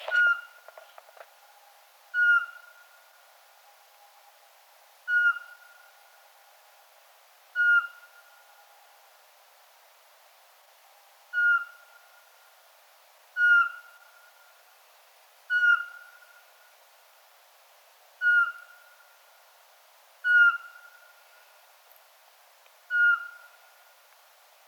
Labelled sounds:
Eurasian Pygmy Owl (Glaucidium passerinum)
- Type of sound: song
- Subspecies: passerinum
- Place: Soltau-Fallingbostel (near Neuenkirchen), Niedersachsen, Germany
- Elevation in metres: 80
- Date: 2019-03-02 18:42